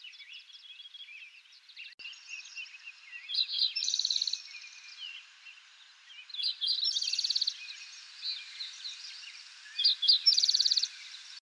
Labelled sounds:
Spotted Towhee (Pipilo maculatus)
- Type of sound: song